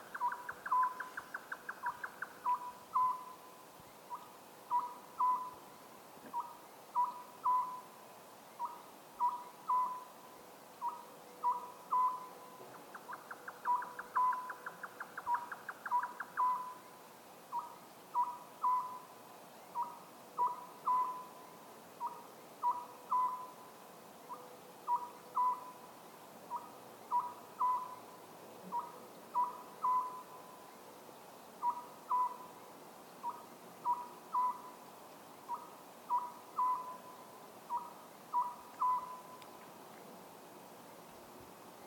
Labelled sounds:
Oriental Scops Owl (Otus sunia)
- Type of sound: song
- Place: Gangneung, Gangwon-do, South Korea
- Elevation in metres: 260
- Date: 2021-05-21 20:30